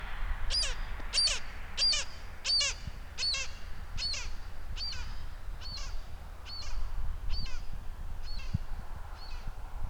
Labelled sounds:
Common Gull (Larus canus)
- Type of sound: flight call
- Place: Gorsingeholm, Strängnäs, Södermanlands län, Sweden
- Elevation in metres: 10
- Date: 2020-12-13 14:30